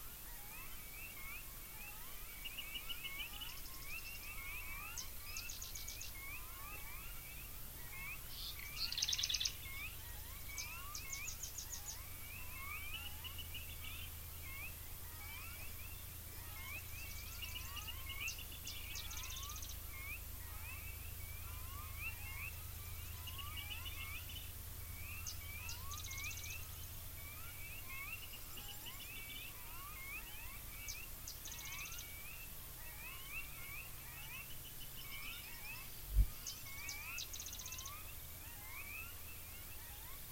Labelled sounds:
Virginia Rail (Rallus limicola)
- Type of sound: call
- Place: Invermay No. 305 (near Invermay), Division No. 9, Saskatchewan, Canada
- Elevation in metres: 550
- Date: 2013-06-05 00:00